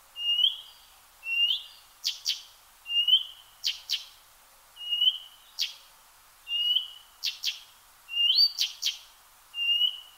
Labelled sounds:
Blyth's Reed Warbler (Acrocephalus dumetorum)